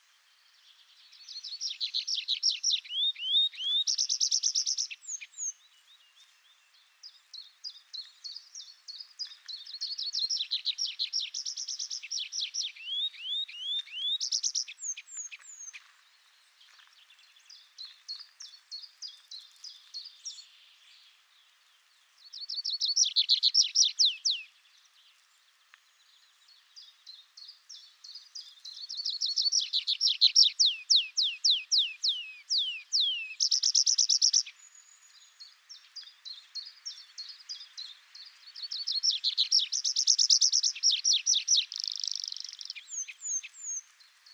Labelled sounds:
Tree Pipit (Anthus trivialis)
- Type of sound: song
- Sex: male
- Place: Mézières-en-Brenne, Indre, Centre-Val de Loire, France
- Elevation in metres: 110
- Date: 2021-04-16 10:11